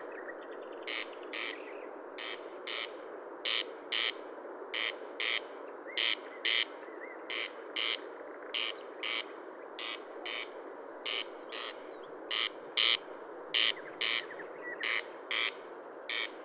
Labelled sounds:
Corn Crake (Crex crex)
- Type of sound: song
- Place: Wostok, Kazakhstan
- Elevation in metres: 700
- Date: 2011-05-16 22:54